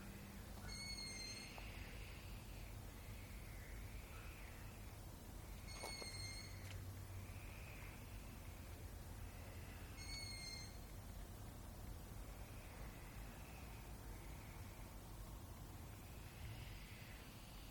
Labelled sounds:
Long-eared Owl (Asio otus)
- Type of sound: begging call